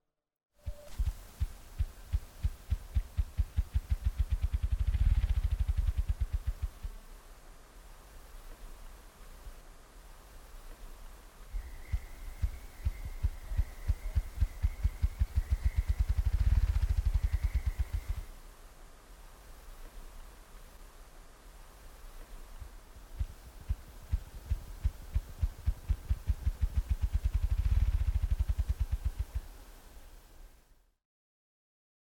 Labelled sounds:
Ruffed Grouse (Bonasa umbellus)
- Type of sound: drumming
- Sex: male
- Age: adult
- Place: Okanagan-Similkameen D (near Cawston), Okanagan-Similkameen, British Columbia, Canada
- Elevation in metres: 700
- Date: 1989-04-09 22:30
- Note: /Users/peterward/Desktop/Two Sennheiser directional microphones with Marantz cassette recorder.pdf Bass roll off not used